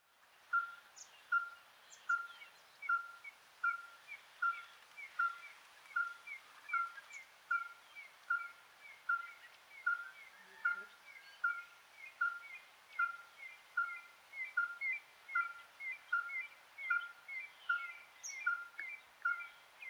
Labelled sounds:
Yellow-fronted Tinkerbird (Pogoniulus chrysoconus)
- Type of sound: song
- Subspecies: chrysoconus
- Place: Toubab Dialaw, Thiès, Senegal
- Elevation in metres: 15
- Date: 2016-04-14 07:00
- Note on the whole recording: Incomplete series, which lasted ca. 2.5 minutes